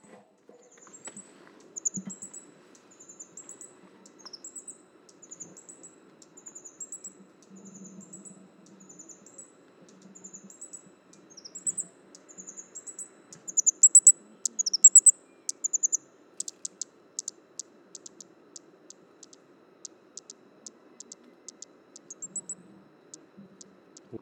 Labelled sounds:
Fire-breasted Flowerpecker (Dicaeum ignipectus)
- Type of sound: call, flight call, song
- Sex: male
- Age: adult
- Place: Heping District, Taichung City, Taiwan
- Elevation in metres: 1800
- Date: 2019-10-11 07:25
- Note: Sound Device Mixpre 3+ Telinga PRO-8 with Stereo MK2 microphone and 22" parabola